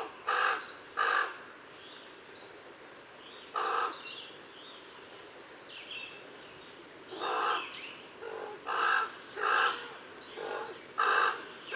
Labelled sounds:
Northern Raven (Corvus corax)